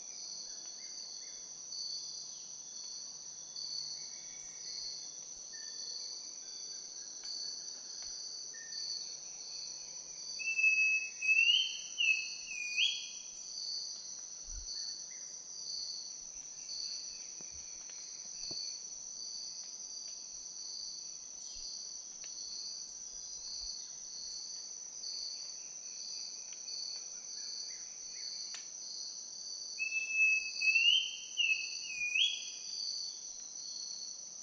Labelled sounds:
Brown-winged Schiffornis (Schiffornis turdina)
- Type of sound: song